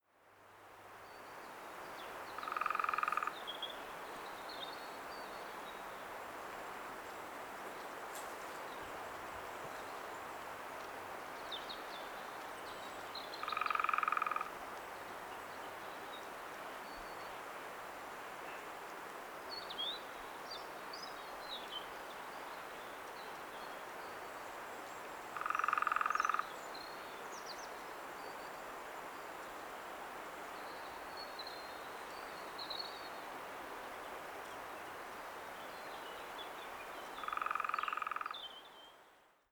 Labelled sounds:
Lesser Spotted Woodpecker (Dryobates minor)
- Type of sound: drumming
- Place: Pampelonne, Tarn, Occitanie, France
- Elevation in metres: 300
- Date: 2018-04-01 11:30